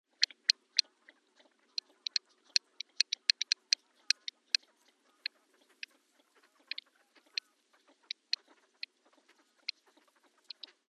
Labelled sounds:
Garganey (Spatula querquedula)
- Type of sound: alarm call, song
- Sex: male
- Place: Nowy Złaków, Łowicz County, Łódź Voivodeship, Poland
- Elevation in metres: 80
- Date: 2014-04-13 17:00
- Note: Male flowing female; Highly cleaned - probably hostile version of call to males